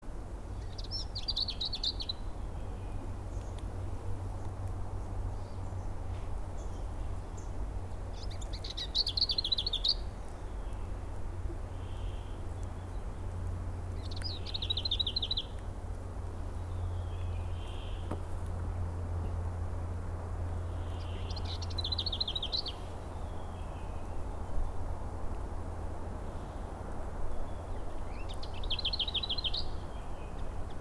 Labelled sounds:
Lesser Whitethroat (Curruca curruca)
- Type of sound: song
- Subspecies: blythi
- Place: Noyabrsk, Gorod Noyabr'sk, Yamalo-Nenetskiy, Russian Federation
- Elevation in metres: 100
- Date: 2018-06-03 12:30